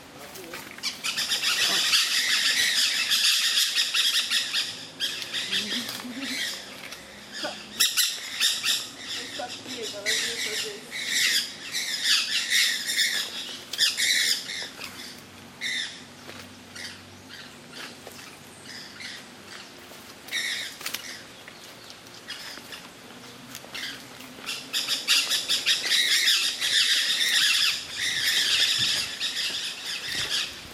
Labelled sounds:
Pearly Parakeet (Pyrrhura lepida)
- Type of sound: call, flight call, song
- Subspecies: anerythra
- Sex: female
- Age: adult
- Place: Feliz Natal, Mato Grosso, Brazil
- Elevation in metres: 340
- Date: 2023-02-22 12:33
- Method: in the hand